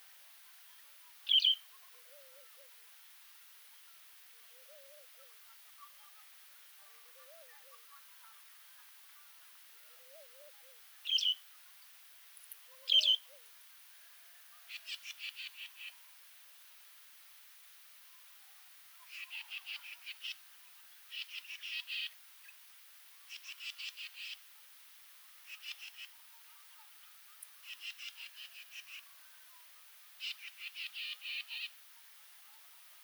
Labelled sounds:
Great Grey Shrike (Lanius excubitor)